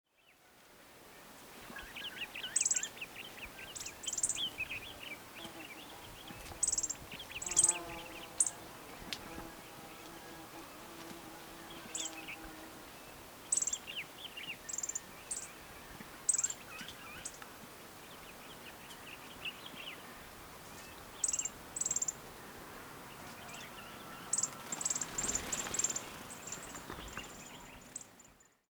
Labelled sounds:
Chestnut-crowned Sparrow-Weaver (Plocepasser superciliosus)
- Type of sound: call
- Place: Ainamoj area, Kerio Valley, Kenya
- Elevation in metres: 1300
- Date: 2018-11-06 09:40